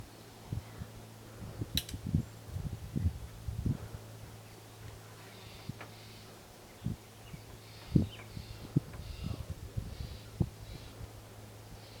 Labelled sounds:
Purple Martin (Progne subis)
- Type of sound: song
- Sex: male
- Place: Ben Lomond, Santa Cruz County, California, United States
- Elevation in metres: 190
- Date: 2014-06-21 14:30
- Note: A clip of a sound recording of a male heard singing far away. Rare in the greater region, but this is a historic breeding locale and this could represent a prospective breeder. It may have been singing a "subsong" sang late in the breeding season but I am unsure how to differentiate that song type from its other typical songs given on the breeding grounds